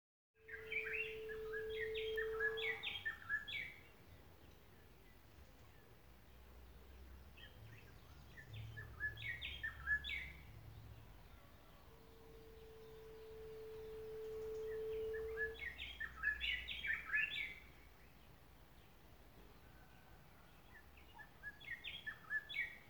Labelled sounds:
Buff-spotted Flufftail (Sarothrura elegans)
- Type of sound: song
- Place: Harare, Harare, Harare Province, Zimbabwe
- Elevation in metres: 1600
- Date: 2019-02-12 05:30
- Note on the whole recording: Heavy shrub vegetation, Flufftail is unexpected guest in the garden, normally found in the Montane region of the eastern highlands of Zim